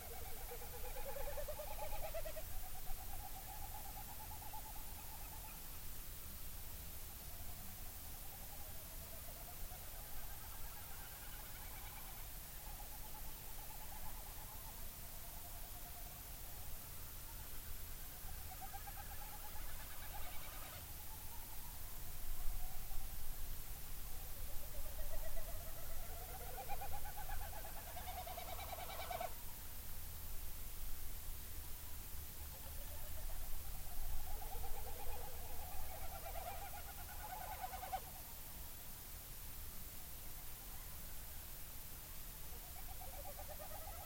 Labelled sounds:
Wilson's Snipe (Gallinago delicata)